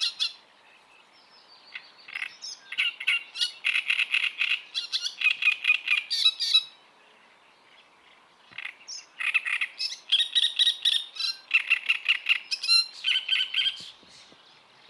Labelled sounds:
Great Reed Warbler (Acrocephalus arundinaceus)
- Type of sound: song